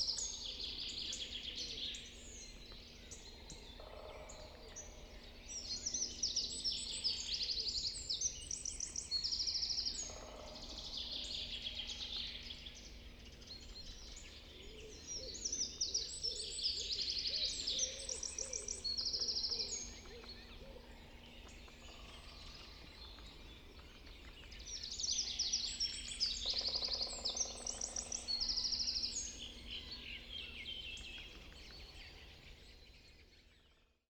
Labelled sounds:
White-backed Woodpecker (Dendrocopos leucotos)
- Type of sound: drumming